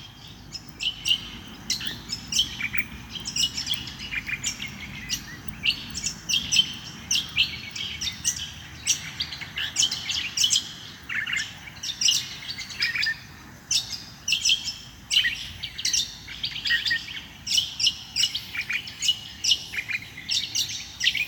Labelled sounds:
Brown Honeyeater (Lichmera indistincta)
- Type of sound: dawn song
- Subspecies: indistincta
- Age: adult
- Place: Charles Darwin University, Darwin Municipality, Northern Territory, Australia
- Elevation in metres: 10
- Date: 2021-06-13 05:46
- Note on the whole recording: birds in adjacent trees singing